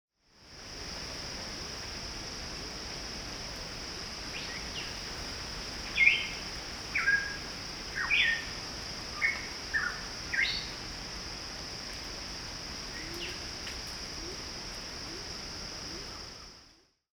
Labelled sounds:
Raja Ampat Pitohui (Pitohui cerviniventris)
- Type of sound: song
- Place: Kota Waisai, Kabupaten Raja Ampat, Papua Barat, Indonesia
- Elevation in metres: 30
- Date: 2019-08-27 07:00